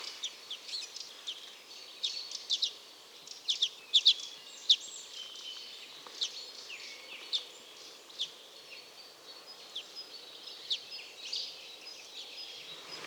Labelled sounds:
Lesser Redpoll (Acanthis cabaret)
- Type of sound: flight call
- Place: Saint-Léger-en-Yvelines, Yvelines, Île-de-France, France
- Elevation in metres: 130
- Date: 2021-03-07 08:00